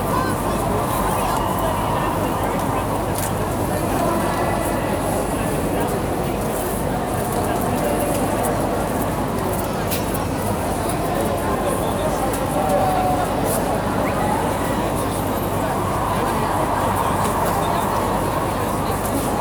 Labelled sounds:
Silver Gull (Chroicocephalus novaehollandiae)
- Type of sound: call